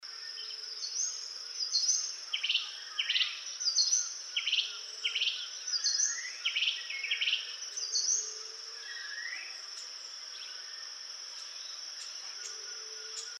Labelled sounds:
Cabanis's Wren (Cantorchilus modestus)
- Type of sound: call, song
- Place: Paval, Chiapas, Mexico
- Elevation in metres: 500
- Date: 2015-03-29 07:52